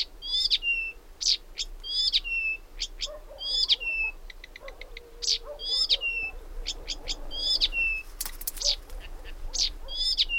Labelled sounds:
Blyth's Reed Warbler (Acrocephalus dumetorum)
- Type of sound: song